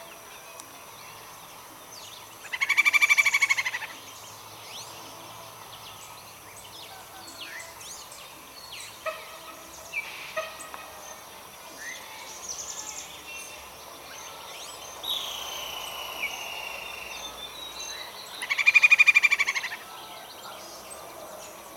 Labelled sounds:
Hook-billed Kite (Chondrohierax uncinatus)
- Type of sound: call
- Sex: female
- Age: adult
- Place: Colibri Trail, Rio Ayampe Reserve, Manabí Province, Ecuador
- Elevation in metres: 30
- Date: 2021-12-31 08:00
- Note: About 20m away on edge of tropical deciduous forest